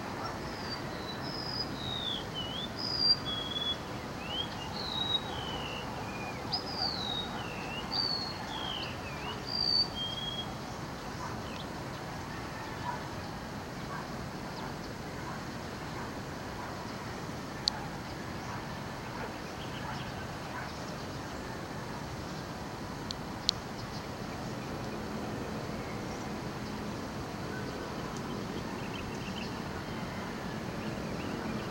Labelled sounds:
Golden-bellied Gerygone (Gerygone sulphurea)
- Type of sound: song